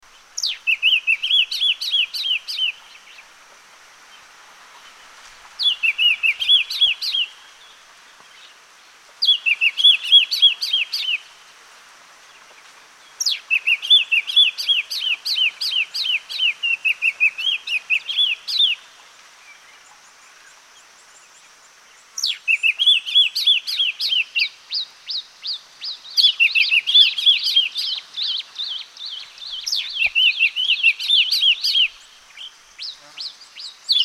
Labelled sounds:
White-browed Scrub Robin (Cercotrichas leucophrys)
- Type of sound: song
- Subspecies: zambesiana
- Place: Liwonde NP southern area, Machinga, Southern Region, Malawi
- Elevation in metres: 480
- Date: 2015-12-06 06:50